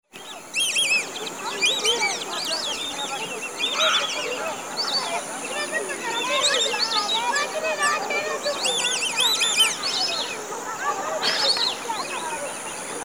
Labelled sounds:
White-faced Whistling Duck (Dendrocygna viduata)
- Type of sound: Typical calls
- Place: Rwanda Kigali, Rwanda
- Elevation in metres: 1450
- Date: 2010-09-04 09:00